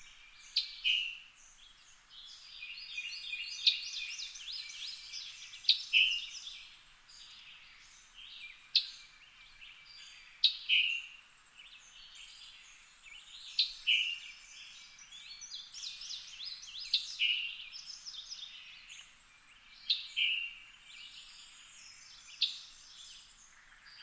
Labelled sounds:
Scarlet Tanager (Piranga olivacea)
- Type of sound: call, call notes
- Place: Sewanee, Franklin County, Tennessee, United States
- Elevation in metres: 580
- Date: 2007-06-05 17:13